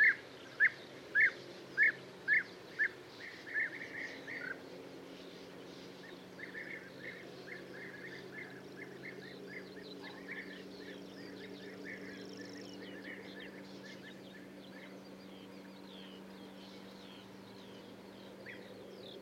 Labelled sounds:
European Bee-eater (Merops apiaster)
- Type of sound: call